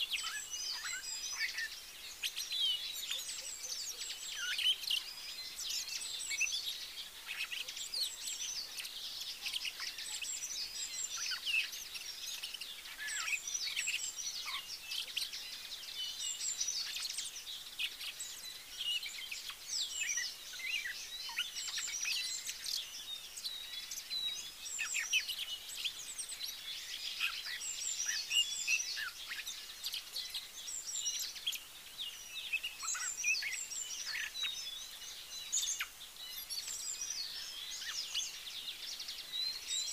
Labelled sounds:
Common Linnet (Linaria cannabina)